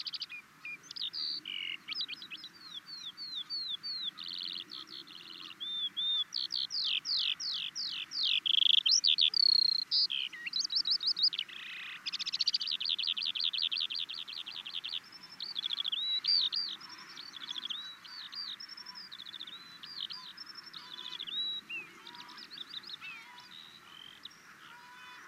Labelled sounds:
Eurasian Skylark (Alauda arvensis)
- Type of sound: song